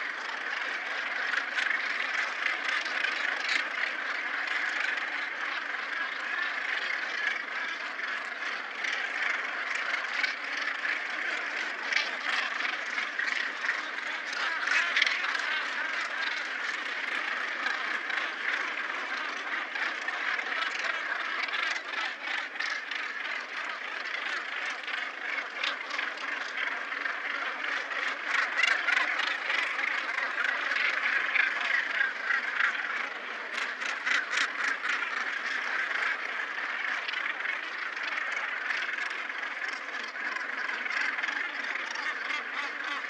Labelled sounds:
Northern Gannet (Morus bassanus)
- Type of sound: call